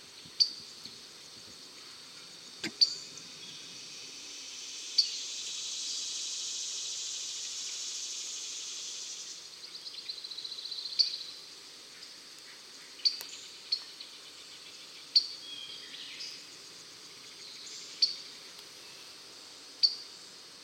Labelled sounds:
Blue Grosbeak (Passerina caerulea)
- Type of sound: call